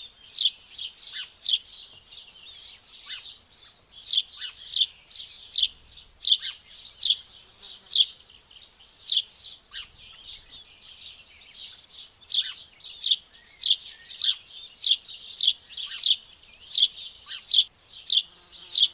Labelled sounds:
House Sparrow (Passer domesticus)